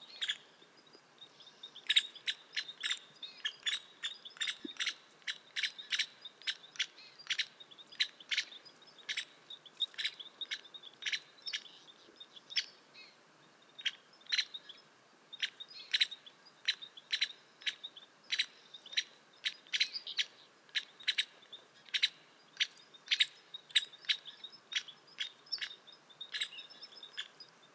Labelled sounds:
Nuttall's Woodpecker (Dryobates nuttallii)
- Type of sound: call